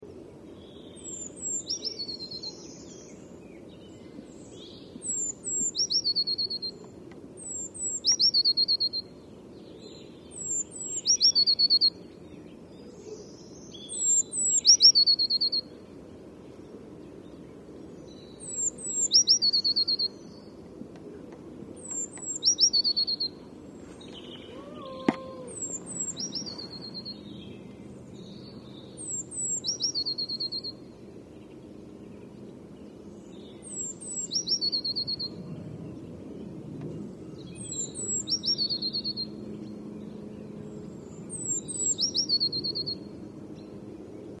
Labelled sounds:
Eurasian Blue Tit (Cyanistes caeruleus)
- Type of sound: song
- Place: Plans de la Vinya nova, Collbató, Catalunya, Spain
- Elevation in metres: 440
- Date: 2017-02-23 18:09